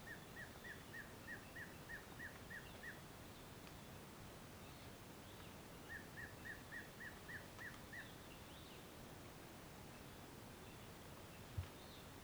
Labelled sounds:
Smoky Bush Tyrant (Myiotheretes fumigatus)
- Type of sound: song